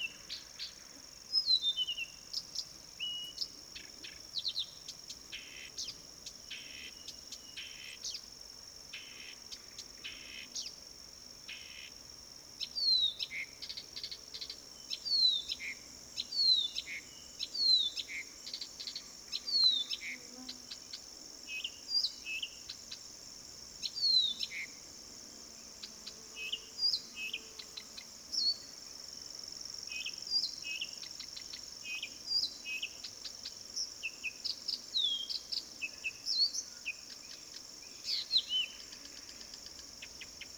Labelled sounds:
Blyth's Reed Warbler (Acrocephalus dumetorum)
- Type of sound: song